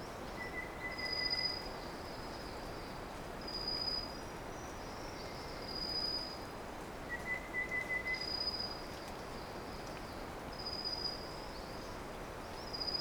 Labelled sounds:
Rufous-faced Warbler (Abroscopus albogularis)
- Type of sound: song